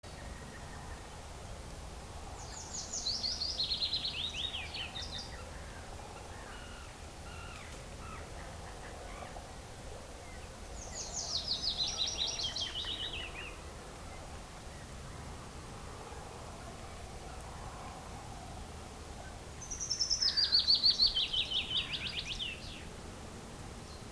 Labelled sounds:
Willow Warbler (Phylloscopus trochilus)
- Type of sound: song
- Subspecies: acredula
- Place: Vorotynsky District, Nizhny Novgorod Oblast, Russian Federation
- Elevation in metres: 60
- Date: 2018-05-12 08:00